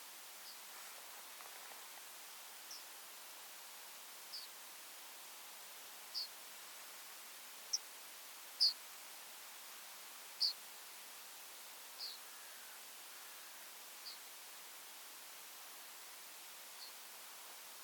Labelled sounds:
Yellowhammer (Emberiza citrinella)
- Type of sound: aberrant, flight call, song, aberrant song
- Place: Kalmthout, Antwerpen, Vlaanderen, Belgium
- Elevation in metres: 30
- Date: 2018-11-02 00:00